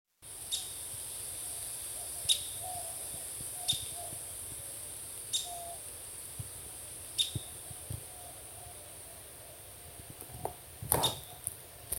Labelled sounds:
Ladder-backed Woodpecker (Dryobates scalaris)
- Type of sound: call
- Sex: male
- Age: adult
- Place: Cibola, La Paz County, Arizona, United States
- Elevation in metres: 70
- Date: 2020-05-18 07:30
- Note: Adult male bird perched ~20 feet away in dead snag in somewhat open and mature cottonwoods in conservation area